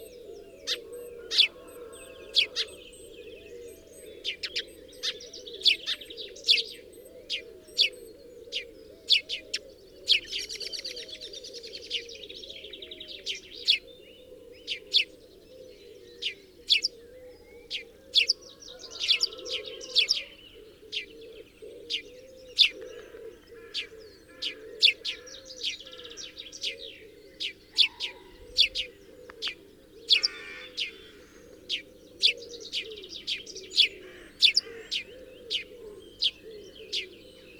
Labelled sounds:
House Sparrow (Passer domesticus)
- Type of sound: call